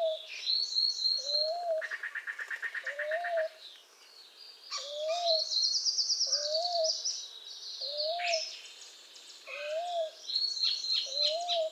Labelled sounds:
Common Ground Dove (Columbina passerina)
- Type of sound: song